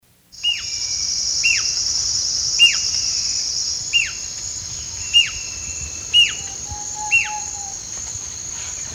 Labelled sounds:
Yellow-billed Jacamar (Galbula albirostris)
- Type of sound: call
- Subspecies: chalcocephala
- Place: Orellana: 'Maxus' road km 37 (27 km SSE Pompeya), Ecuador
- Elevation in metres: 250
- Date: 1994-11-02 6:16